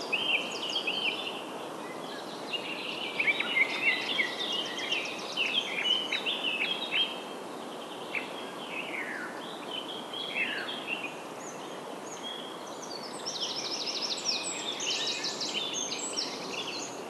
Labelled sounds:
Song Thrush (Turdus philomelos)
- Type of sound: song